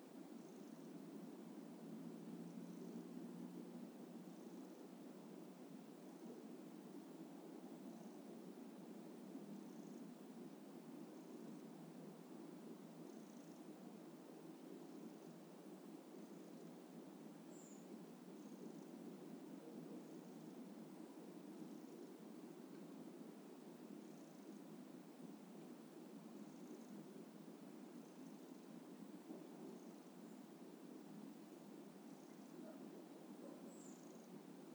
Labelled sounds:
Redwing (Turdus iliacus)